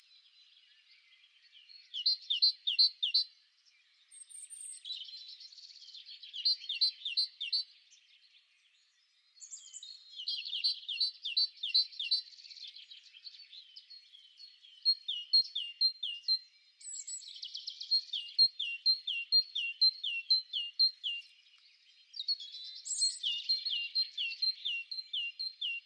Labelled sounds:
Great Tit (Parus major)
- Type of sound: song
- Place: Mézières-en-Brenne, Indre, Centre-Val de Loire, France
- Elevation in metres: 110
- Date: 2021-04-13 07:05